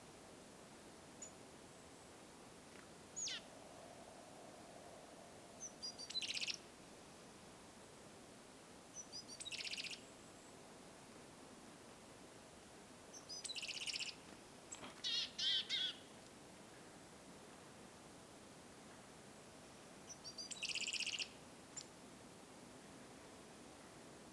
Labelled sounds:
Willow Tit (Poecile montanus)